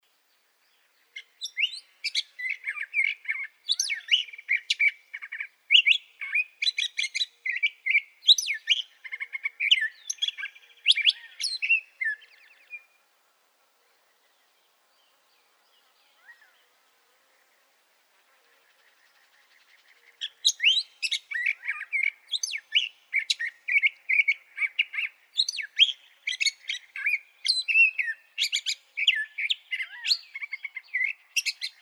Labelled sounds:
Curve-billed Thrasher (Toxostoma curvirostre)
- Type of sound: song
- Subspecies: celsum
- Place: Rodeo, Hidalgo County, New Mexico, United States
- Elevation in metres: 1200
- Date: 2009-05-17 07:31